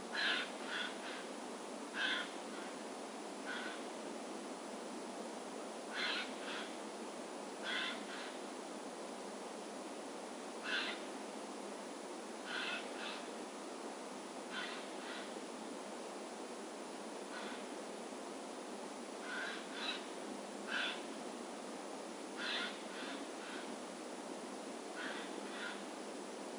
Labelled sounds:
Eurasian Jay (Garrulus glandarius)
- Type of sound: alarm call